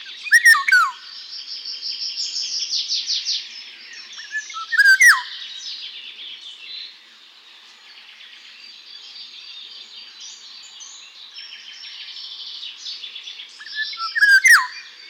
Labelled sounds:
Eurasian Golden Oriole (Oriolus oriolus)
- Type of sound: song